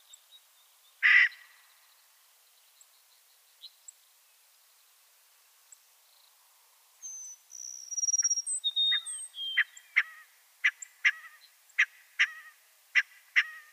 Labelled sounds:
Cassin's Sparrow (Peucaea cassinii)
- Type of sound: song